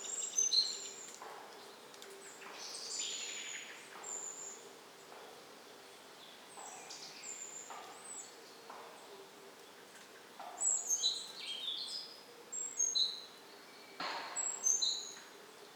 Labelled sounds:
Great Tit (Parus major)
- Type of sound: call